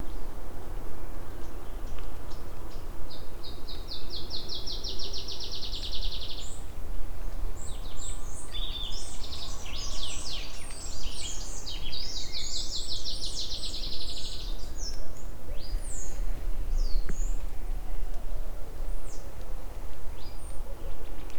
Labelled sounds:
Pale-naped Brushfinch (Atlapetes pallidinucha)
- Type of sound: song
- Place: Reserva Natural La Cabaña, Tunja, Boyacá, Colombia
- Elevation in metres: 2900
- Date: 2019-04-20 07:47